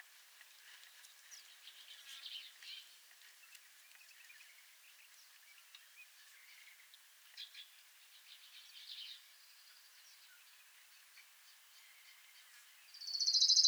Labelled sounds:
Lucy's Warbler (Leiothlypis luciae)
- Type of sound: song